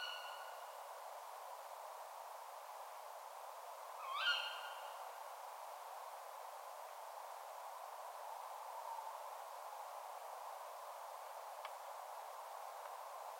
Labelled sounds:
Tawny Owl (Strix aluco)
- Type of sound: call